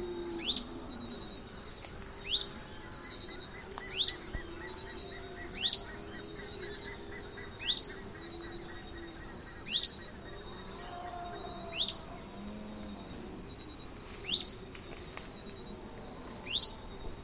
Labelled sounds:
Yellow-olive Flatbill (Tolmomyias sulphurescens)
- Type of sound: call